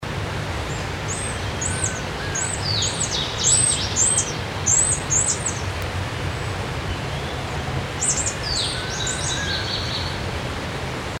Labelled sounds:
Tawny-rumped Tyrannulet (Phyllomyias uropygialis)
- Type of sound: call
- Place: Imbabura: Intag: Laguna Cuicocha-Apuela road, Ecuador
- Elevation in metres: 3050
- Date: 1995-01-09 06:47